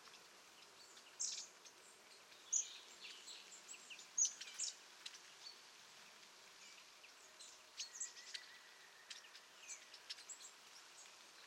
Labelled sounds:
Long-tailed Tit (Aegithalos caudatus)
- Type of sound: call